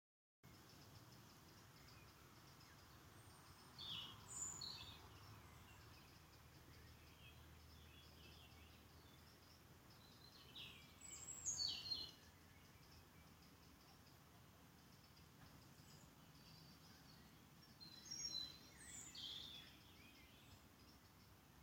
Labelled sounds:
European Robin (Erithacus rubecula)
- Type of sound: song
- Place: Subbiano, Provincia di Arezzo, Toscana, Italy
- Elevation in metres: 300
- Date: 2020-06-17 17:00